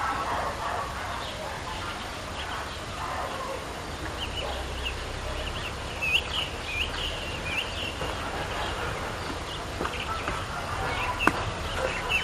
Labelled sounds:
Song Thrush (Turdus philomelos)
- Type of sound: song